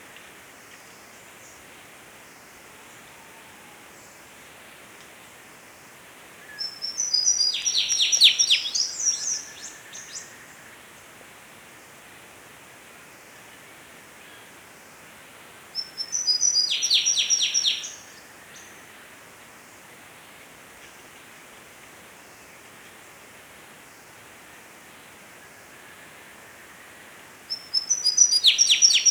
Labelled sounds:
Flavescent Warbler (Myiothlypis flaveola)
- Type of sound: song